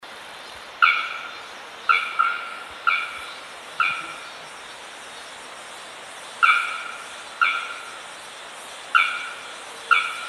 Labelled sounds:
Bearded Bellbird (Procnias averano)
- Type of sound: call, song
- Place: Estação Ecológica de Murici, Murici, Alagoas, Brazil
- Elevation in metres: 540
- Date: 2002-10-11 11:35
- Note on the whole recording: DCB 429-12